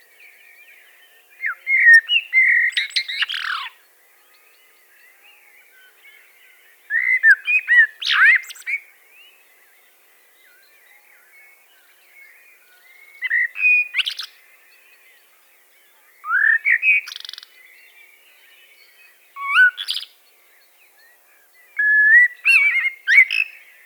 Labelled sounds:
Common Blackbird (Turdus merula)